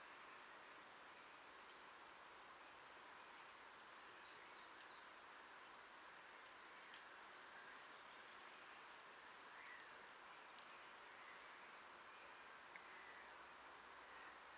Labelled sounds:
Eurasian Penduline Tit (Remiz pendulinus)
- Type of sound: song